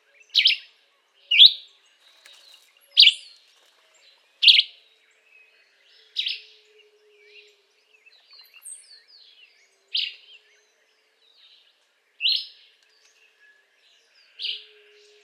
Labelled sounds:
Yellow-green Vireo (Vireo flavoviridis)
- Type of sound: song